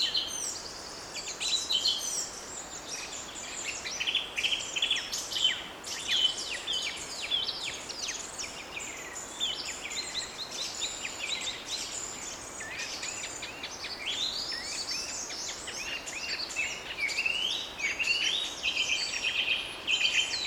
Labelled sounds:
Song Thrush (Turdus philomelos)
- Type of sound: song